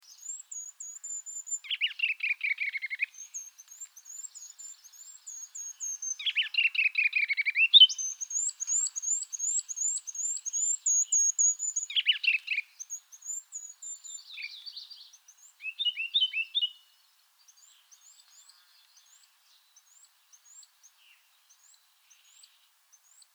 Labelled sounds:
Ruby-crowned Kinglet (Corthylio calendula)
- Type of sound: song
- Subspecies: calendula
- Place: Agua Chiquita area, Sacramento Mountains, Otero County, New Mexico, United States
- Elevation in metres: 2900
- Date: 2020-06-19 08:42